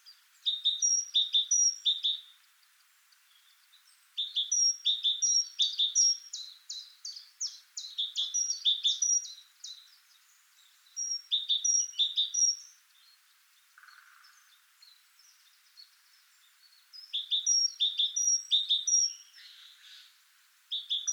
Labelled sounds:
Great Tit (Parus major)